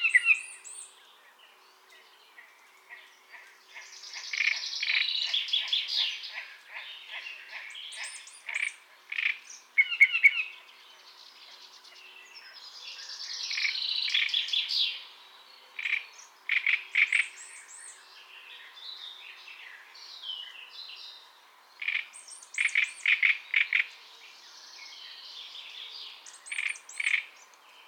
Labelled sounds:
Great Reed Warbler (Acrocephalus arundinaceus)